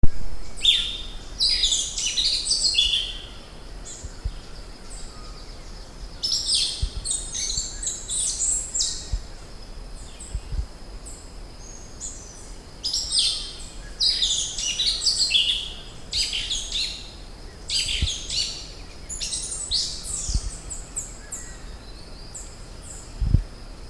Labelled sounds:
Yellow-legged Thrush (Turdus flavipes)
- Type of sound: song
- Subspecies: flavipes
- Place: Ilhabela, São Paulo, Brazil
- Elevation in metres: 190
- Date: 2012-09-06 07:30
- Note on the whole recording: Dense primary forest